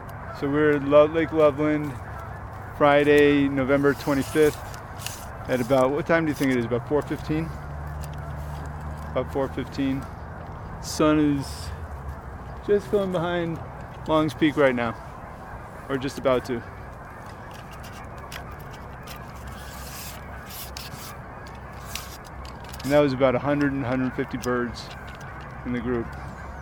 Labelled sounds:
Cackling Goose (Branta hutchinsii)
- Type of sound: flight call